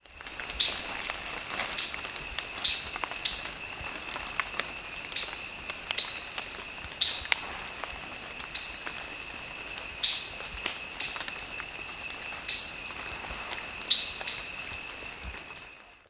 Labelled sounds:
Plain-brown Woodcreeper (Dendrocincla fuliginosa)
- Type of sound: call
- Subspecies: fuliginosa
- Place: Brownsberg Natuurpark, Brokopondo, Suriname
- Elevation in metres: 480
- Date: 2023-03-02 15:00